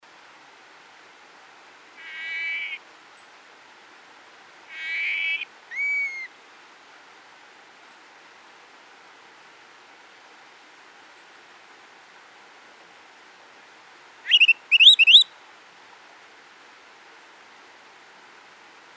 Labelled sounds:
Helmeted Manakin (Antilophia galeata)
- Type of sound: song
- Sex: male
- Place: Casca d'Anta, Parque Nacional da Serra da Canastra, Minas Gerais, Brazil
- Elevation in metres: 900
- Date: 2001-04-18 08:46
- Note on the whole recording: below Casca d'Anta